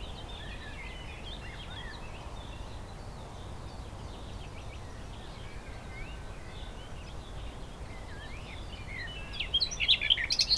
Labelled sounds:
Barred Warbler (Curruca nisoria)
- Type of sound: song